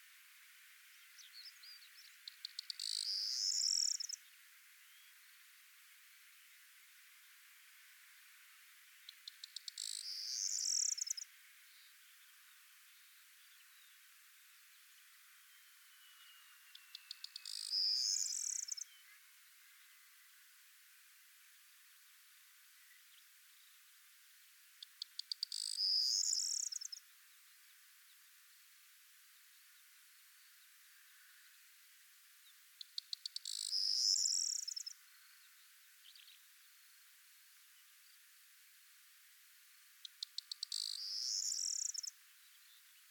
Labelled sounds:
Corn Bunting (Emberiza calandra)
- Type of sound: song